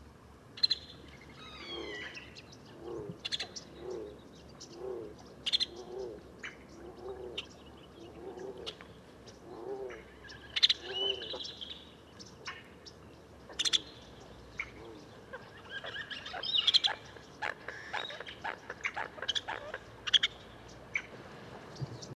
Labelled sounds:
American Coot (Fulica americana)
- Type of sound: call